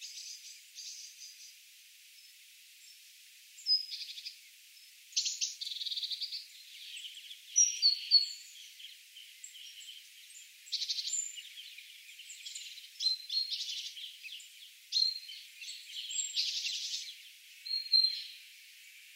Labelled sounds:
Great Tit (Parus major)
- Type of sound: call